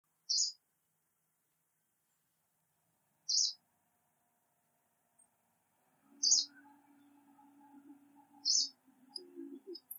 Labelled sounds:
Greenish Warbler (Phylloscopus trochiloides)
- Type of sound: call
- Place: Hong Kong, Islands District, New Territories, China
- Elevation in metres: 0
- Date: 2015-12-20 08:00